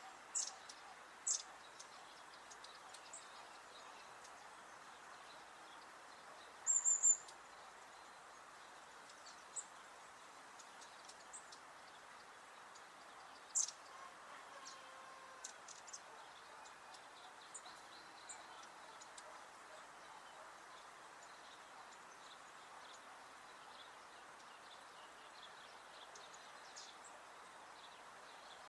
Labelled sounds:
Long-tailed Tit (Aegithalos caudatus)